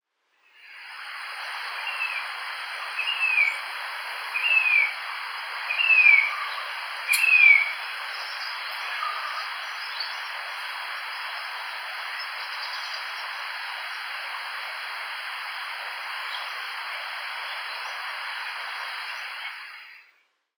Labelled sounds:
Grey-bellied Cuckoo (Cacomantis passerinus)
- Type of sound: call
- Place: Keezhanthoor, Idukki, Kerala, India
- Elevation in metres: 600
- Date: 2022-07-23 16:00